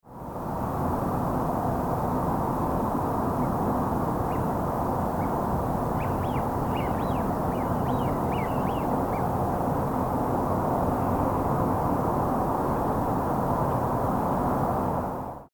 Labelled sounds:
Eurasian Wigeon (Mareca penelope)
- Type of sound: nocturnal flight call
- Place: Pihlajamäki, Helsinki, Uusimaa, Finland
- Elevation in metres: 40
- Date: 2020-04-15 21:45